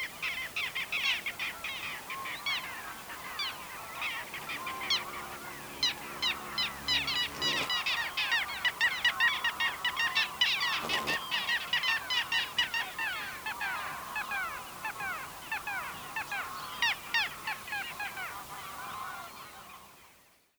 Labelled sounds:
Little Gull (Hydrocoloeus minutus)